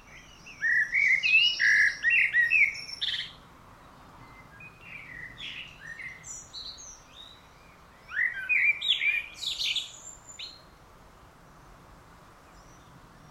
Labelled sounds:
Common Blackbird (Turdus merula)
- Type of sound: song